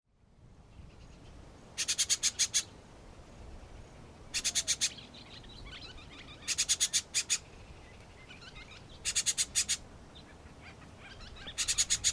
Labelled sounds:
Bullock's Oriole (Icterus bullockii)
- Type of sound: begging call
- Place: Walnut Creek, Contra Costa County, California, United States
- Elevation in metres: 110
- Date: 2018-06-28 10:30
- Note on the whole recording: Begging calls from at least two large Bullock's Oriole nestlings. Adult came near nest to feed at least once (more intense calls at that time at 1:22). Nest was in a willow, about 10 ft high, between a road and a hiking trail. Edited in Audacity with high filter pass at 500kHz, fade in and out only